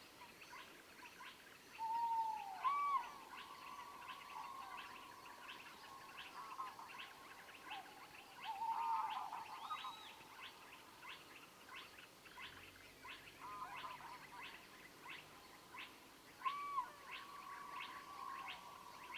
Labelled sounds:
Tawny Owl (Strix aluco)